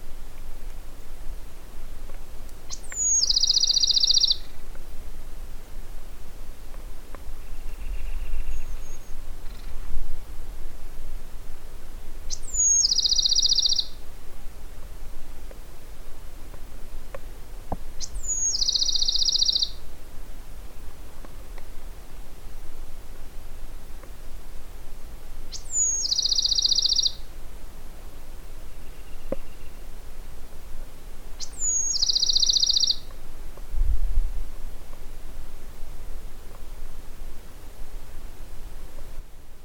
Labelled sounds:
Bewick's Wren (Thryomanes bewickii)
- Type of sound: song